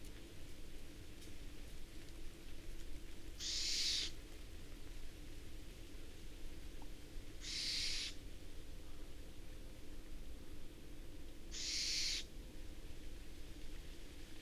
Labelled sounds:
Little Owl (Athene noctua)
- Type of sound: call